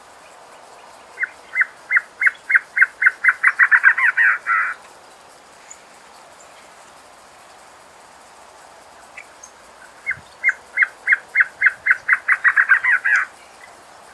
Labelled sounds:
Silvery-cheeked Antshrike (Sakesphorus cristatus)
- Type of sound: song
- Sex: male
- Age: adult
- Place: Euclides da Cunha, Bahia, Brazil
- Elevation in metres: 550
- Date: 2022-01-09 14:03